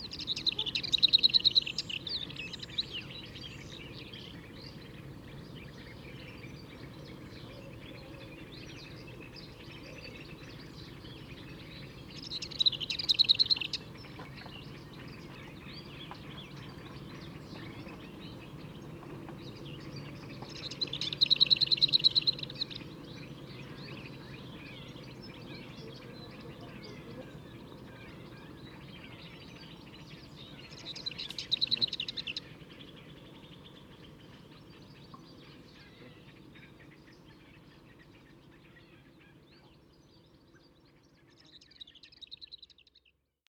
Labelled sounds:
Lesser Whitethroat (Curruca curruca)
- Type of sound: song